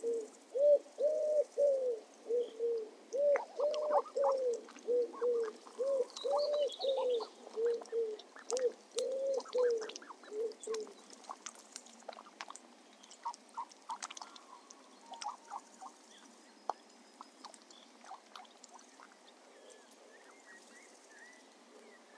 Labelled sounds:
Common Wood Pigeon (Columba palumbus)
- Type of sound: song